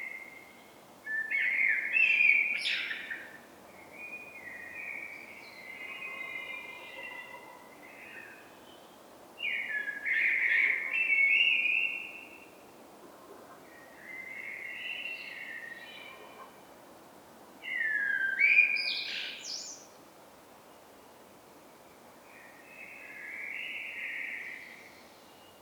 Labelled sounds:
Common Blackbird (Turdus merula)